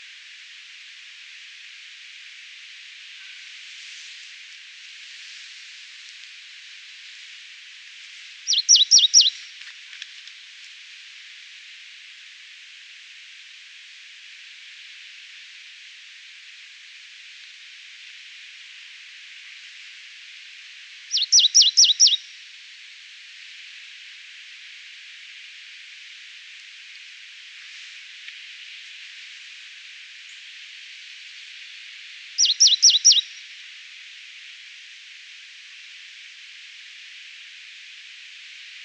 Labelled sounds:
Dusky Warbler (Phylloscopus fuscatus)
- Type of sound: song